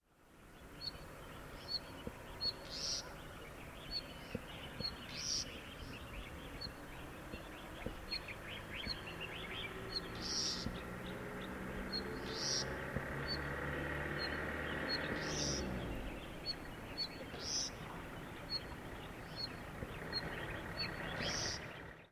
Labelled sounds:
Moussier's Redstart (Phoenicurus moussieri)
- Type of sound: call
- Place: Province de Chtouka Ait Baha, Souss-Massa-Draâ, Morocco
- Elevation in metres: 20
- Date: 2015-12-21 07:00
- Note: Calling pre-dawn from dense bush; not seen (although one seen and heard calling from same general area a short period later)